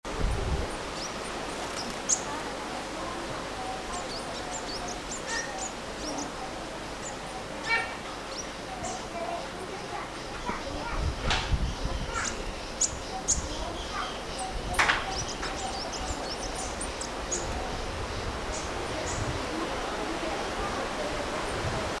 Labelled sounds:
Black-throated Sunbird (Aethopyga saturata)
- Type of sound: call, song
- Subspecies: wrayi
- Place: Bukit Fraser, border of Pahang and Selangor, Malaysia
- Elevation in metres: 1300
- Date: 2009-09-25 11:00